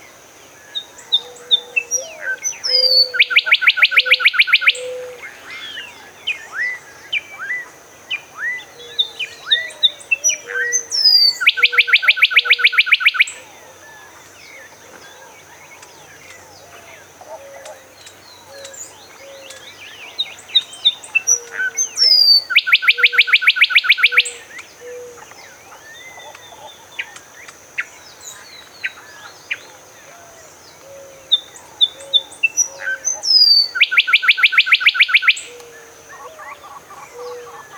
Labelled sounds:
Banded Wren (Thryophilus pleurostictus)
- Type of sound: song